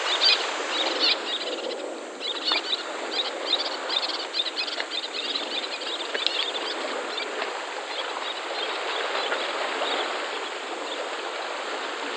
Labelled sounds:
Little Tern (Sternula albifrons)
- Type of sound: call, flight call
- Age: adult
- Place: Chek Jawa, Pulau Ubin, Singapore
- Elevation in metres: 20
- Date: 2023-04-24 10:30